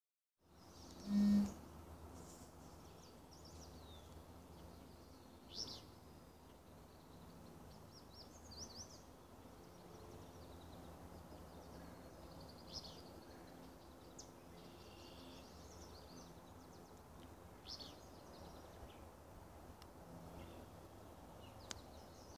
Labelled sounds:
Willow Flycatcher (Empidonax traillii)
- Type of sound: song
- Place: Gardiner County Park, Suffolk, New York, United States
- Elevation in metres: 0
- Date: 2015-05-14 10:00
- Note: Traill's type flycatcher. More buzzy/burry on the first part of the song than the Willows I am familiar with at this location. Others have suggested an Alder Flycatcher. The bird was seen in the marsh/forest habitat at the boundary of the two. I'm looking for more opinions/comments